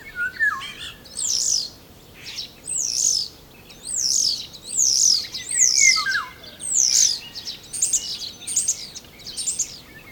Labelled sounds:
Common Starling (Sturnus vulgaris)
- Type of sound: call
- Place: Micloșoara, Orașul Baraolt, Județul Covasna, Romania
- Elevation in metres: 480
- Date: 2022-06-03 08:15